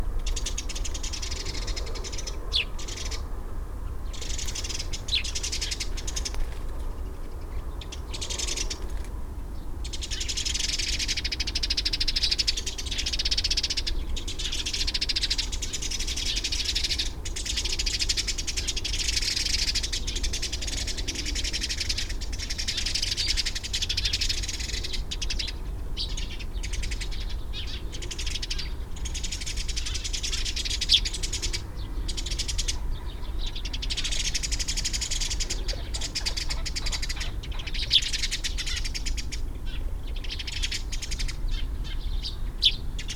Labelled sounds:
Eurasian Tree Sparrow (Passer montanus)
- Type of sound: call
- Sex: male
- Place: Ryedale District (near West Lutton), North Yorkshire, England, United Kingdom
- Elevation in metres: 100
- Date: 2013-12-12 07:44
- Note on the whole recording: Tree sparrow call ... small flock ... not filtered ... parabolic ... lots of background noise ... pheasants calling